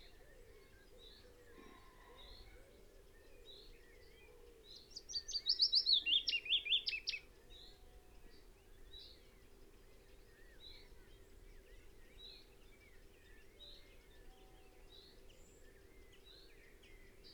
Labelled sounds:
Willow Warbler (Phylloscopus trochilus)
- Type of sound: song